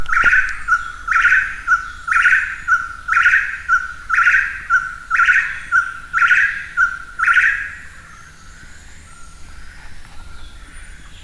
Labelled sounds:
Crimson-headed Partridge (Haematortyx sanguiniceps)
- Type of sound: call
- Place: Mt Kinabalu Nr Park HQ Sabah, Malaysia
- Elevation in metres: 1563
- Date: 2019-04-03 06:30